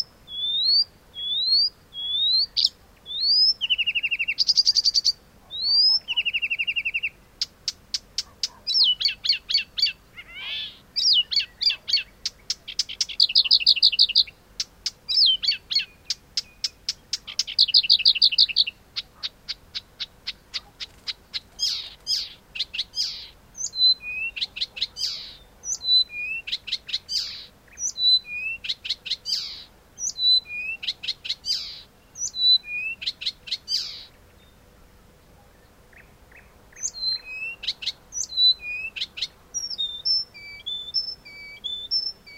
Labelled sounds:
Blyth's Reed Warbler (Acrocephalus dumetorum)
- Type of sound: song